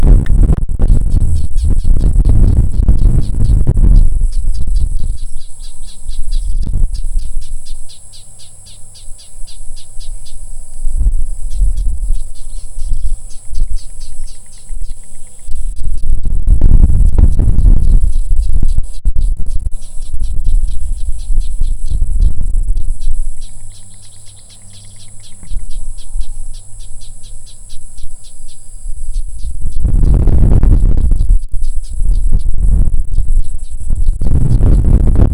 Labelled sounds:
Bell's Vireo (Vireo bellii)
- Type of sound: call
- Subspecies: bellii
- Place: 4 (near Mansfield), Red River Parish, Louisiana. RRNWR, Cemetery general area, United States
- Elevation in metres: 50
- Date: 2013-08-03 09:41
- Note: BAD at first/ some good. After XC215883